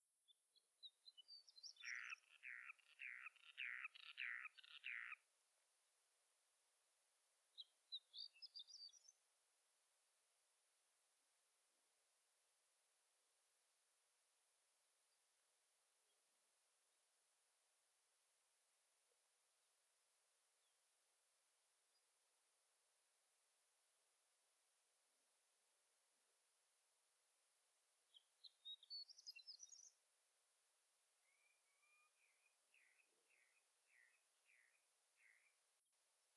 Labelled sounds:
Surfbird (Calidris virgata)
- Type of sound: call, song
- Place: Yukon, Unorganized, Yukon, Yukon Territory, Canada
- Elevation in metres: 1800
- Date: 2018-06-05 6:00